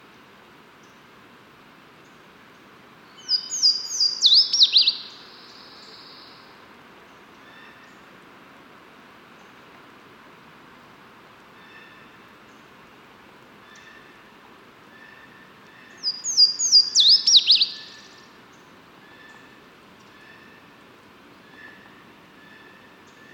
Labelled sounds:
Louisiana Waterthrush (Parkesia motacilla)
- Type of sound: song
- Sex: male
- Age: adult
- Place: Cow Path Lane, Hollis, Hillsborough County, New Hampshire, United States
- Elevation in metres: 90
- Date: 2021-04-17 07:00